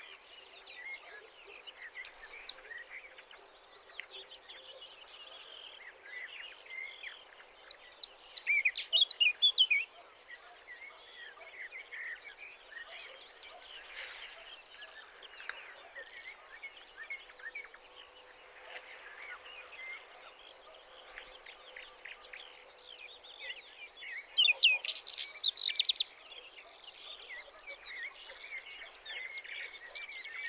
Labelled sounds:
Whinchat (Saxicola rubetra)
- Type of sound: song